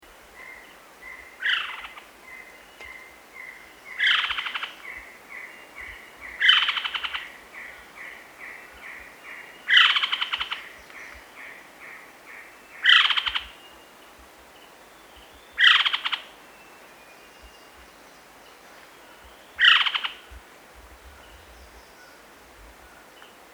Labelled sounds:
Masked Trogon (Trogon personatus)
- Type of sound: call
- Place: Carpish Pass, Huanuco, Peru
- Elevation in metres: 2500